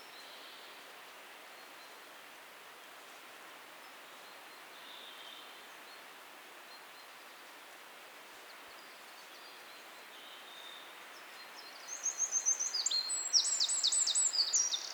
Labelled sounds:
Eurasian Wren (Troglodytes troglodytes)
- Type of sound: song